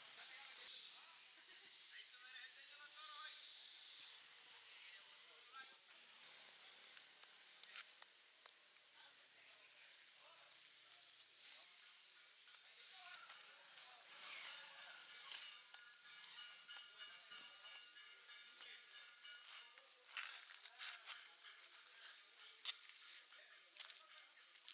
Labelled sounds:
Glaucous Tanager (Thraupis glaucocolpa)
- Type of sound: song